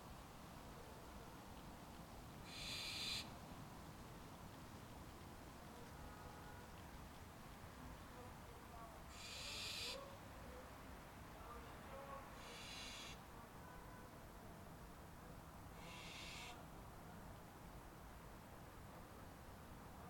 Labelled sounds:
Western Barn Owl (Tyto alba)